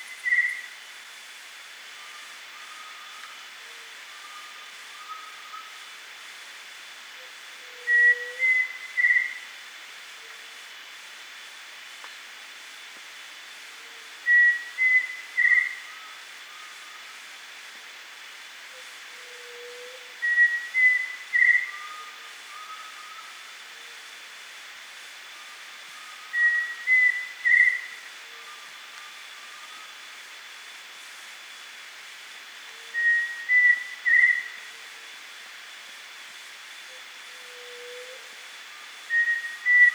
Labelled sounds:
Pheasant Cuckoo (Dromococcyx phasianellus)
- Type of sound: song